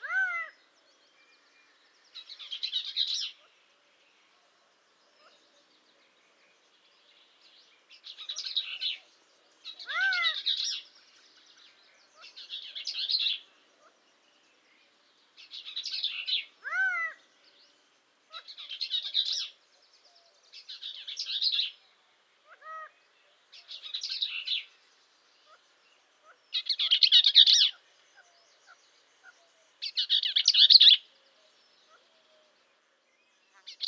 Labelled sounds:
Gambel's Quail (Callipepla gambelii)